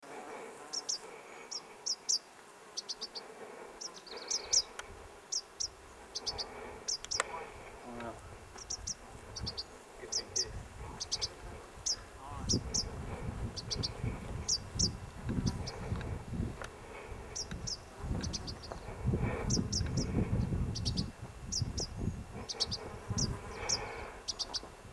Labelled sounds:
Himalayan Beautiful Rosefinch (Carpodacus pulcherrimus)
- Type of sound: song
- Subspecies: argyrophrys
- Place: Haixi Mengguzuzangzuzizhizhou, Qinghai Sheng, China
- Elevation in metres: 3600
- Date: 2005-08-04 15:00
- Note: Singing from a prominent branch at the top of a coniferous tree